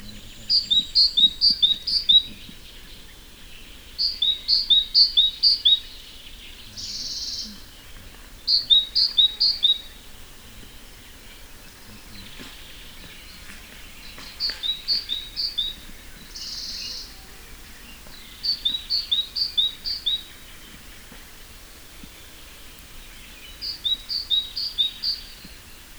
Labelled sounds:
Great Tit (Parus major)
- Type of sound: song
- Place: Saint-Bauzille-de-Putois, Hérault, Occitanie, France
- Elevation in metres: 170
- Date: 2019-05-14 10:18